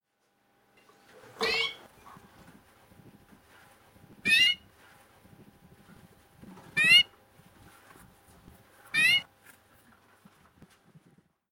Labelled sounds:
Common Redpoll (Acanthis flammea)
- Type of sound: call
- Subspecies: flammea
- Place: Boerderij Meijendel eo, Meijendel, Wassenaar, ZH, Netherlands
- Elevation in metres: 0
- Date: 2017-12-19 11:00
- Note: Noise reduced, time between calls cut